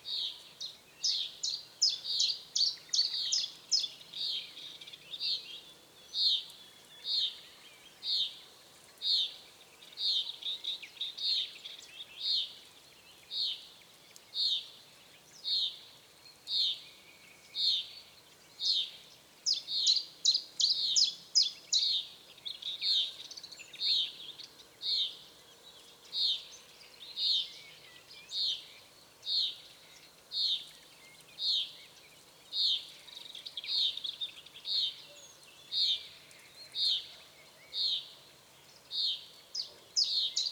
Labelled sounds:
Common Chiffchaff (Phylloscopus collybita)
- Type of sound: song